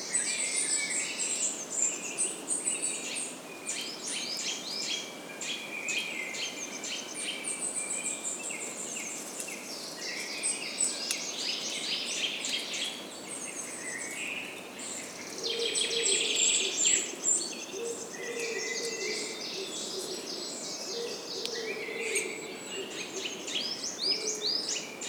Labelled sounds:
Common Wood Pigeon (Columba palumbus)
- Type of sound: song